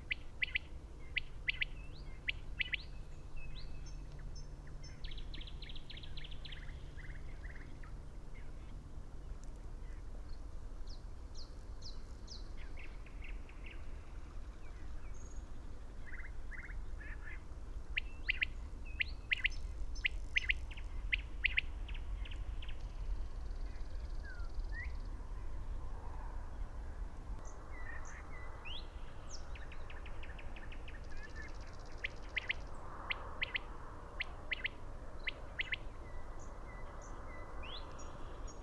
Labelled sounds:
Common Quail (Coturnix coturnix)
- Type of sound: song